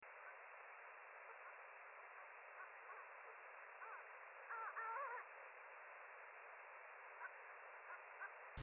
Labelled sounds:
Long-tailed Duck (Clangula hyemalis)
- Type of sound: nocturnal flight call
- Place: United States Caroline New York Nocturnal Flight Call Recording Station, United States
- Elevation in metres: 1400
- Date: 2012-04-04